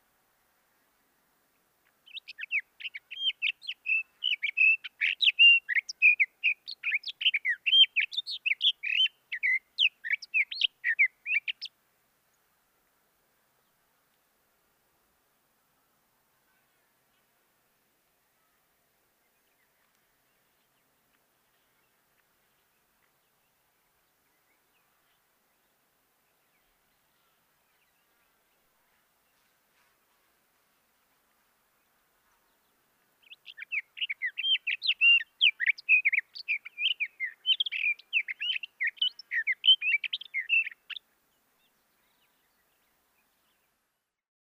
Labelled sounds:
Sage Thrasher (Oreoscoptes montanus)
- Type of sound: song